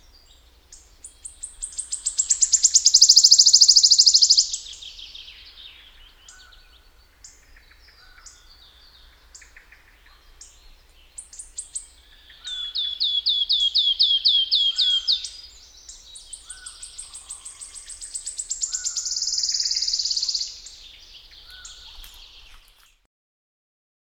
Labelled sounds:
Wood Warbler (Phylloscopus sibilatrix)
- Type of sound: song